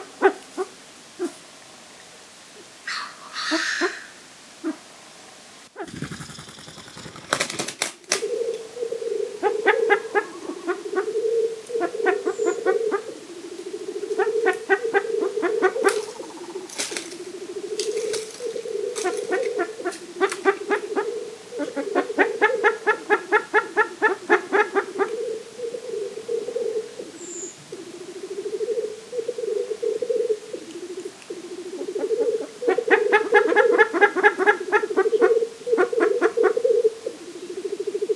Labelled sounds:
Black Grouse (Lyrurus tetrix)
- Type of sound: song